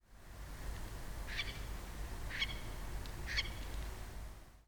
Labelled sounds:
Common Snipe (Gallinago gallinago)
- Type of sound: nocturnal flight call
- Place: Arrondissement d'Orléans (near Chécy), Loiret, Centre-Val de Loire, France
- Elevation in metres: 110
- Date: 2024-01-11 23:00